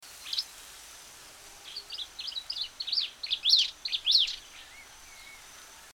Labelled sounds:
Long-billed Crombec (Sylvietta rufescens)
- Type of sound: call, song
- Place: Rivendell Farm, Copperbelt Province, Zambia
- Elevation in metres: 1300
- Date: 2023-11-21